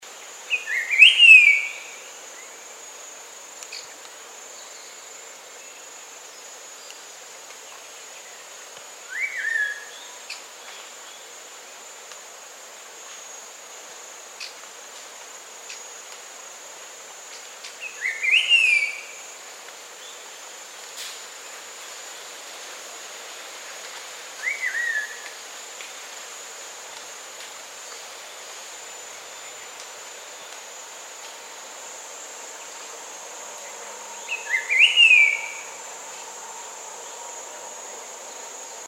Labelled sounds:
Slate-colored Grosbeak (Saltator grossus)
- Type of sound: song
- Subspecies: grossus
- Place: Serra dos Carajás, PA, Brazil
- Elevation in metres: 700
- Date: 2006-01-18 09:00